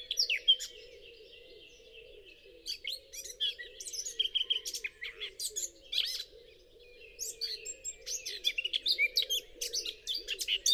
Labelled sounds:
Eurasian Blackcap (Sylvia atricapilla)
- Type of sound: song